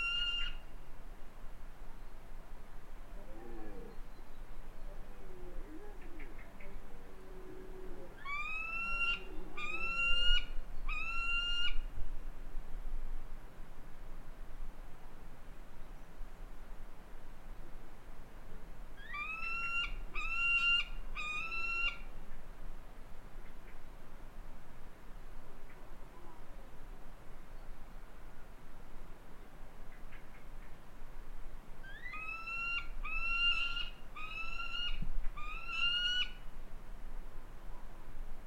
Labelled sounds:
Peregrine Falcon (Falco peregrinus)
- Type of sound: call